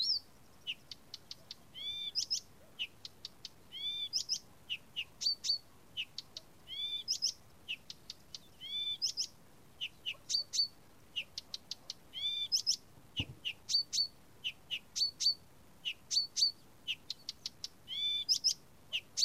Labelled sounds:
Blyth's Reed Warbler (Acrocephalus dumetorum)
- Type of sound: song